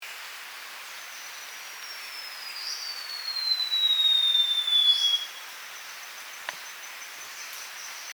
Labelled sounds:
Sharpbill (Oxyruncus cristatus)
- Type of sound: song
- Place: Red Trail, Reserva Ecologica Guapiaçu, RJ, Brazil
- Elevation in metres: 900
- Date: 2017-10-21 12:00
- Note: Canopy of mature Atlantic rain forest, about 100ft away